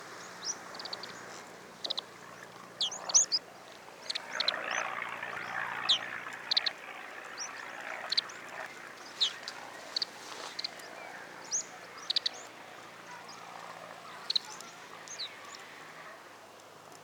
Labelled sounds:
Lapland Longspur (Calcarius lapponicus)
- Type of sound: call, flight call
- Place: Marck, Pas-de-Calais, Hauts-de-France, France
- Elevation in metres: 0
- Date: 2020-10-03 14:00